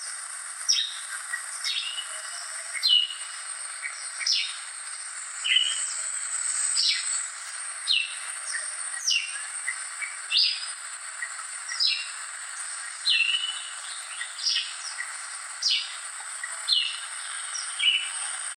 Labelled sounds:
Yellow-green Vireo (Vireo flavoviridis)
- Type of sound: song